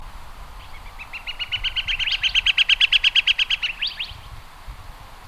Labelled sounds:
Gilded Flicker (Colaptes chrysoides)
- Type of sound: call
- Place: Saguaro National Park, AZ, United States
- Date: 2007-02-15 15:40
- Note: ID certainty 100%. (Archiv. tape 500 side A track 131 seq. B)